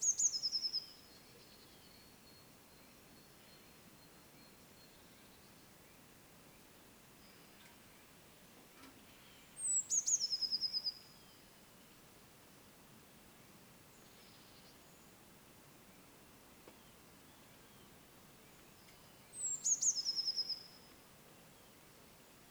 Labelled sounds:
Eurasian Blue Tit (Cyanistes caeruleus)
- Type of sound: song